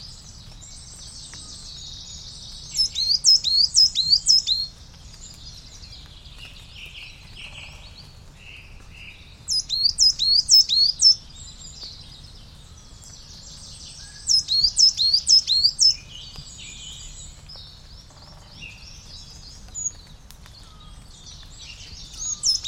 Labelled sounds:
Coal Tit (Periparus ater)
- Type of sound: song